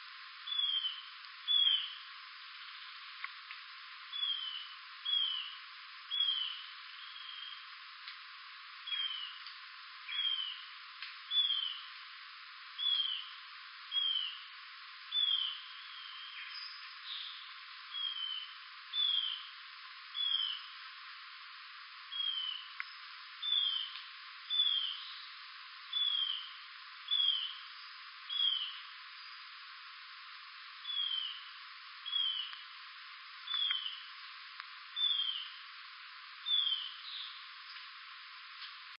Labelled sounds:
Alagoas Antwren (Myrmotherula snowi)
- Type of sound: call